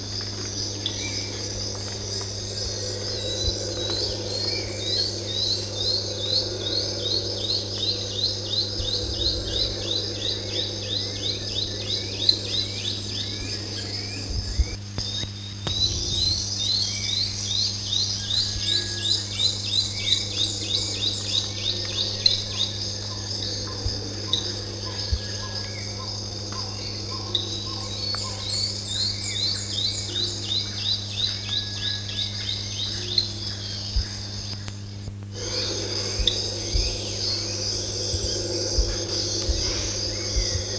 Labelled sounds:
Plain-throated Antwren (Isleria hauxwelli)
- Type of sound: song
- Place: Pantiacolla Lodge, Madre de Dios, Peru
- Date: 2001-10-08
- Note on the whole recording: Certainty: 90%. Response to playback. Bird approached on playback. Recording (but not sound of interest) edited. three protracted songs. Habitat: Evergreen lowland forest, Terra firme forest. Ref: PC13A293